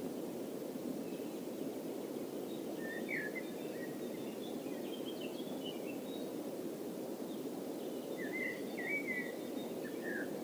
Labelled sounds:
Common Blackbird (Turdus merula)
- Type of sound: song